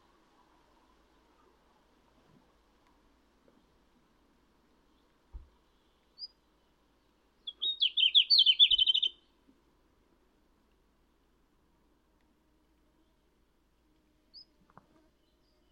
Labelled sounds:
Red-flanked Bluetail (Tarsiger cyanurus)
- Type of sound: song